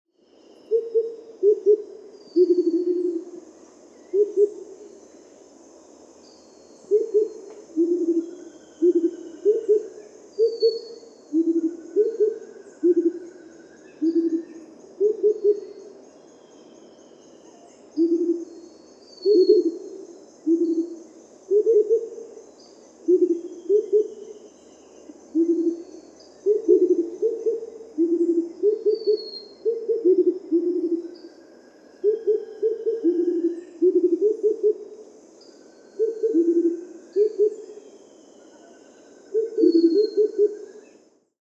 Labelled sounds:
Rufous Motmot (Baryphthengus martii)
- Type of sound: song
- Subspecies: semirufus
- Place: Two tanks road, Chiriqui Grande, Panama
- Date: 2015-03-05 05:30